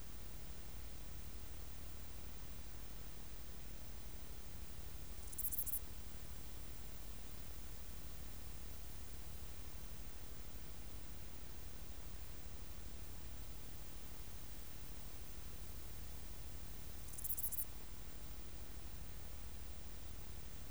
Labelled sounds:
Zapatero's Saddle Bush-cricket (Albarracinia zapaterii)
- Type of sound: calling song
- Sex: male
- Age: adult
- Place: Teruel, Sierra de Penaroya, Spain
- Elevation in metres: 1900
- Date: 1980-10-03
- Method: studio recording
- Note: Filename: edza8011_125.wav; light: position-detection lamp; tape no.: R80-6